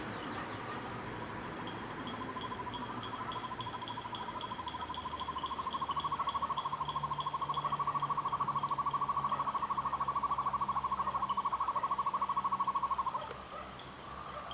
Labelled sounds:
Buff-fronted Owl (Aegolius harrisii)
- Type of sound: song
- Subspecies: harrisii
- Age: adult
- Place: Urcuqui, San Miguel de Urcuqui, Imbabura, Ecuador
- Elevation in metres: 2100
- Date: 2018-04-29 21:00